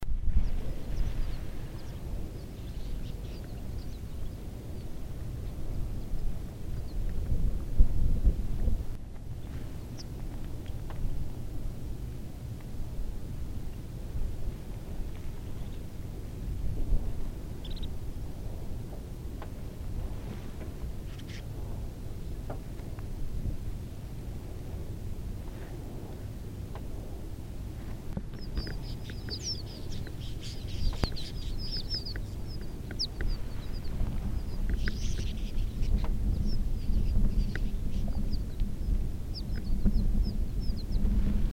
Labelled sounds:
Snow Bunting (Plectrophenax nivalis)
- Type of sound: call, flight call
- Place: Kevin Rim, Toole County, Montana, United States
- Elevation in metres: 1200
- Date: 2015-12-25 14:49